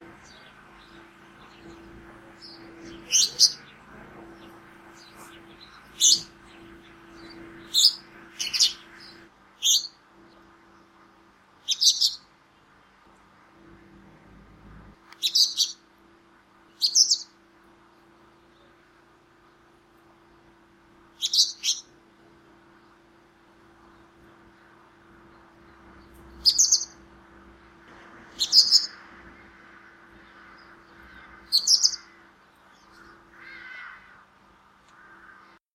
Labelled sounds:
Rock Martin (Ptyonoprogne fuligula)
- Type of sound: song
- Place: Montagu, Cape Winelands, Western Cape, South Africa
- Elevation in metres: 220
- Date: 2016-08-10 11:05
- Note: One member of a pair sitting on windowsill, (sunning, preening, scratching) calling periodically to mate who is flying around